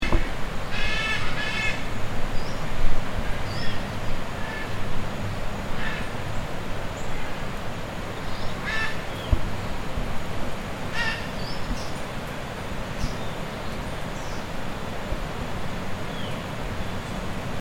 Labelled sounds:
Military Macaw (Ara militaris)
- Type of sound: song
- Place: Liborina, Antioquia, Colombia
- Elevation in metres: 440
- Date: 2017-06-20 11:30
- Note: same flock as XC419539